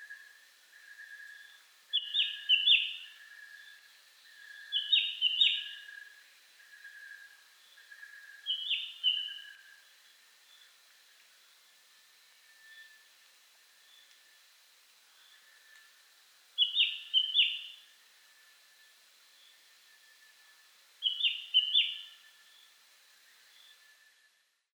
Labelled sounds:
Red-tailed Greenbul (Criniger calurus)
- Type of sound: call